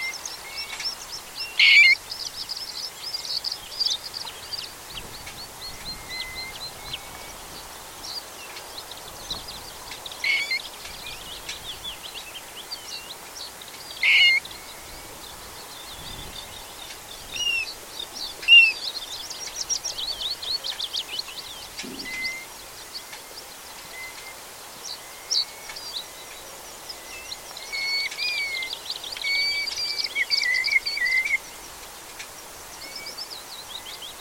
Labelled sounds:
European Golden Plover (Pluvialis apricaria)
- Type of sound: alarm call